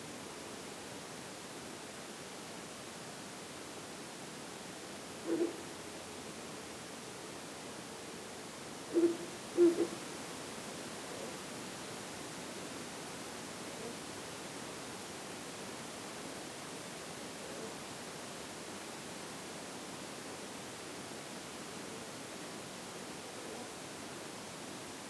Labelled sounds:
Ural Owl (Strix uralensis)
- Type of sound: male song(territorial hooting call), female contact call
- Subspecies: japonica
- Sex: female, male
- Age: adult
- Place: Suburbs of Sapporo, Hokkaido, Japan
- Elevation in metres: 20
- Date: 2020-04-19 03:01
- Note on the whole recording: Hoarse male songs(0:05, 0:25, 0:40) and female small contact calls. From the middle part of the last male song(1:06), it was more clear (a little bit still hoarse). Recorded next to the nest. The chicks left the nest later in late May. HPF, Amplified